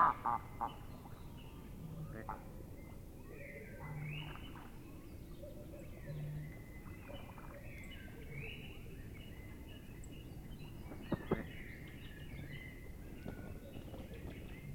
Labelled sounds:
Eurasian Bittern (Botaurus stellaris)
- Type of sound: song